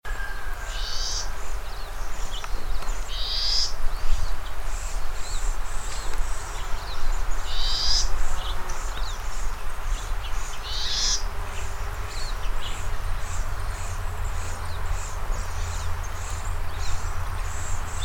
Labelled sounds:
Warbling Vireo (Vireo gilvus)
- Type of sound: adult Recorded on a Marantz PMD661 recorder using a Sennheiser ME66 microphone. playback-used:no